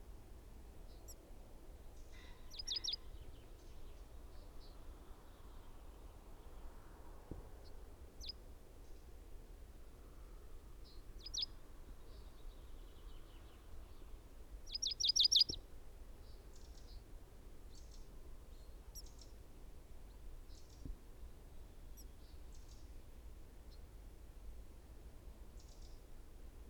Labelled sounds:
Common Chaffinch (Fringilla coelebs)
- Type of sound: song
- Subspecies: coelebs
- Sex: male
- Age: adult
- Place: Ryedale District, (near West Lutton), North Yorkshire, England, United Kingdom
- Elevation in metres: 100
- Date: 2021-04-19 07:57